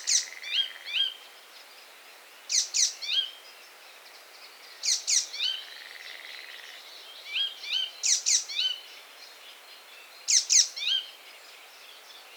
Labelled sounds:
Icterine Warbler (Hippolais icterina)
- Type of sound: song